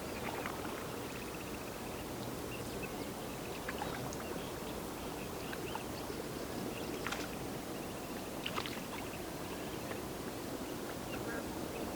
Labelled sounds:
Paddyfield Warbler (Acrocephalus agricola)
- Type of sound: song